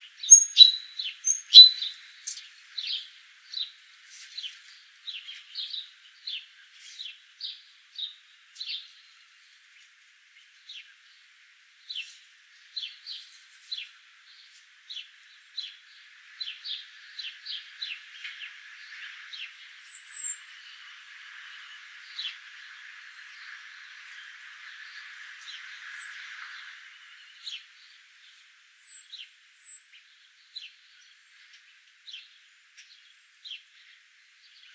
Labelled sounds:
Eurasian Treecreeper (Certhia familiaris)
- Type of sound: alarm call, call
- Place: Augsburg, Vogelmauer 13, Germany
- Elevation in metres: 480
- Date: 2015-03-24
- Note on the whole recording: (female!? ..while feeding) - at my home - in backyard